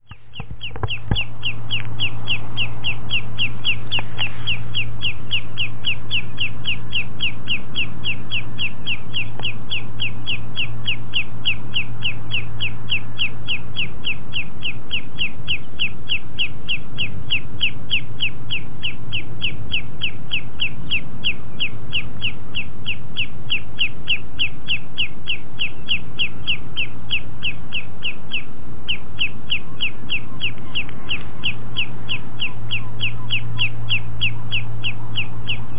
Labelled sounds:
Lesser Yellowlegs (Tringa flavipes)
- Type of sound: alarm call
- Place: PEI National Park, Brackley Marsh, Canada
- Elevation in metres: 0
- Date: 2020-08-08 06:40